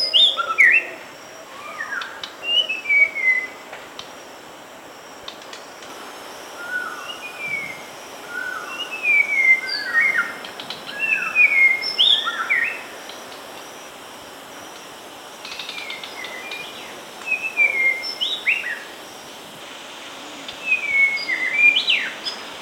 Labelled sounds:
White-vented Shama (Copsychus niger)
- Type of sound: song